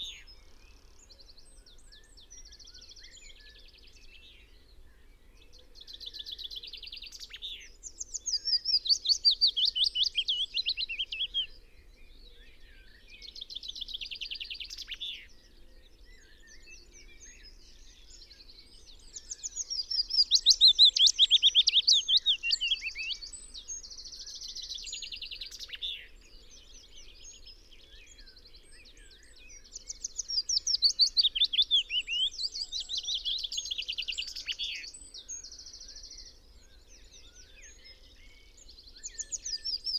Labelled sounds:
Willow Warbler (Phylloscopus trochilus)
- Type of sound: song